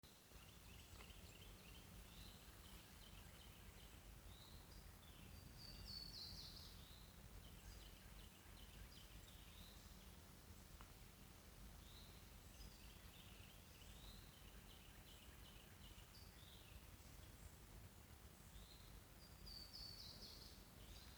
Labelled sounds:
Swainson's Warbler (Limnothlypis swainsonii)
- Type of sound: song
- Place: Ruffner Mountain (near Birmingham), Jefferson County, Alabama, United States
- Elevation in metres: 280
- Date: 2020-07-19 10:30
- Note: The bird in question sings at 4 seconds and 18 seconds. A serious of ascending whistling notes that end abruptly. Possible american redstart?